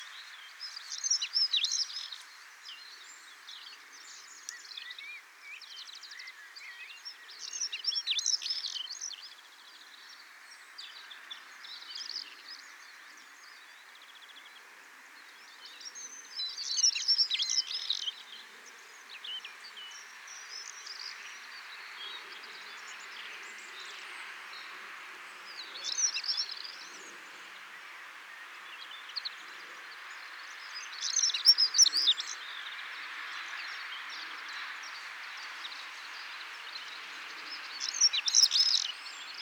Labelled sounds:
European Stonechat (Saxicola rubicola)
- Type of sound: song
- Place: Moisson, Yvelines, Île-de-France, France
- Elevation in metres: 30
- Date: 2020-03-14 07:30